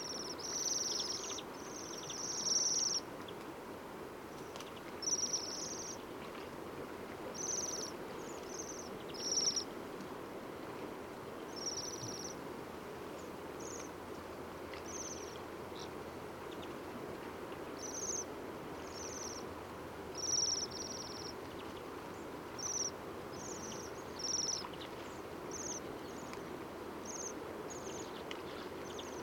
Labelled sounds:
Bohemian Waxwing (Bombycilla garrulus)
- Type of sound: call